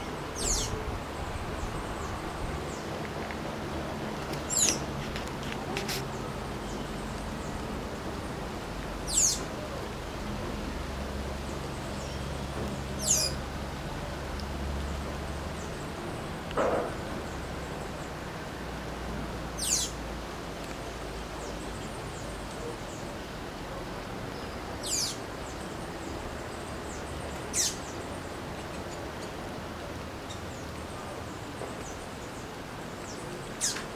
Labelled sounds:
Blue-grey Tanager (Thraupis episcopus)
- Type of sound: call